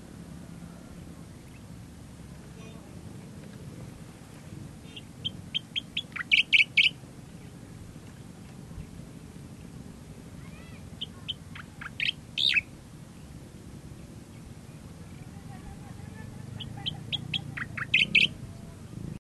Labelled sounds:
Striated Grassbird (Megalurus palustris)
- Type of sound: song